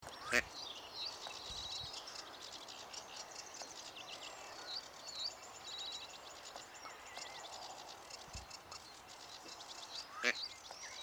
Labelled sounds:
Gadwall (Mareca strepera)
- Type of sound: call
- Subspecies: strepera
- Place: Rutland, England, United Kingdom
- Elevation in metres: 80
- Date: 2011-05-07 10:30